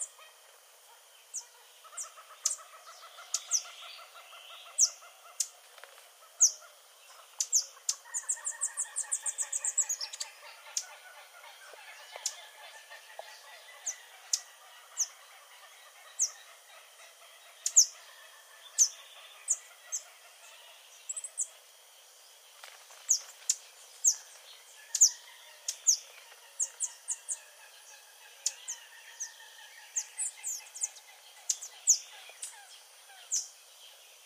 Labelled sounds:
Yellow-backed Tanager (Hemithraupis flavicollis)
- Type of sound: call